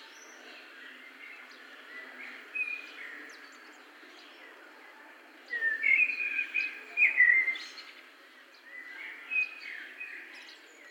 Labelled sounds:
Common Blackbird (Turdus merula)
- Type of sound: song